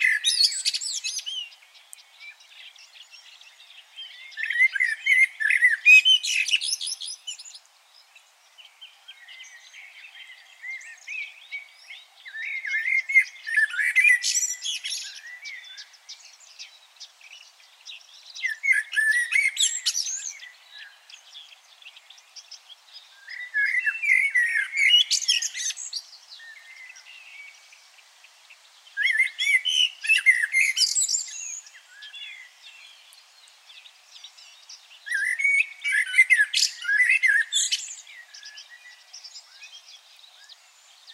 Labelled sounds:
Common Blackbird (Turdus merula)
- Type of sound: song